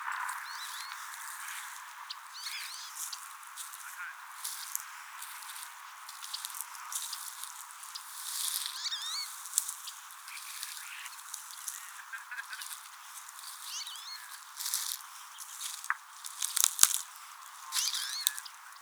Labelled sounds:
American Goldfinch (Spinus tristis)
- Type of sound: call, Grunt
- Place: Sandy Hook, Monmouth Co., NJ, United States
- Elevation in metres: 0
- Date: 2022-12-02 08:00